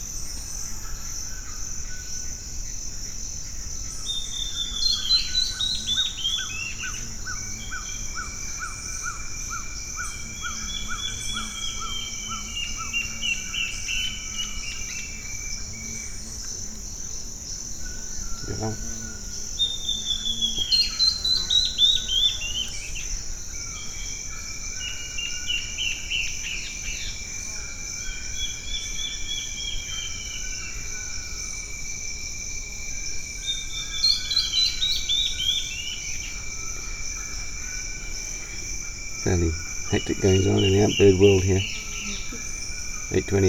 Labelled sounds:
Southern Chestnut-tailed Antbird (Sciaphylax hemimelaena)
- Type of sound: song